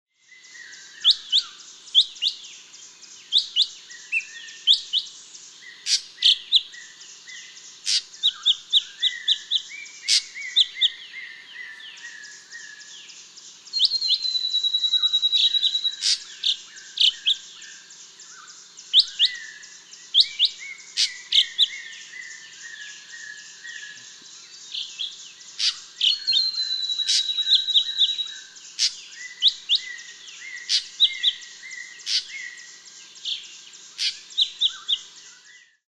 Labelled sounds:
Ashy Drongo (Dicrurus leucophaeus)
- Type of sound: song
- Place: Area around Rafflesia Centre, Crocker Range, Sabah, Borneo, Malaysia
- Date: 2017-02-02 06:30